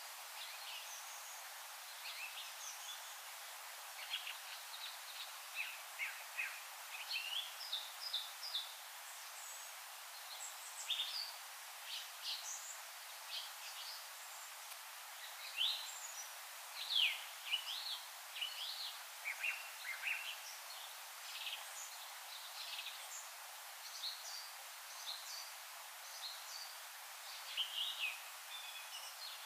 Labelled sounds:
Song Thrush (Turdus philomelos)